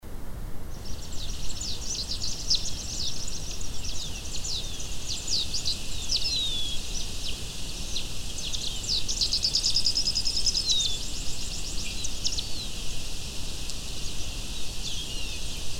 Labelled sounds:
Grassland Yellow Finch (Sicalis luteola)
- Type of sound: song
- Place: Finca El Emporio (represa), Villa de Leyva, Boyaca, Colombia
- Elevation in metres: 2150
- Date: 2000-05-20 06:00
- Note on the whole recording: Flight displays